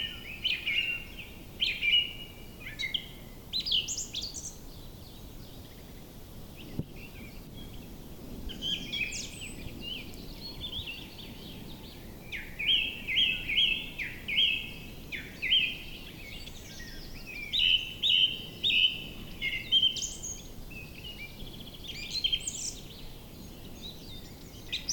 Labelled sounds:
Song Thrush (Turdus philomelos)
- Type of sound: song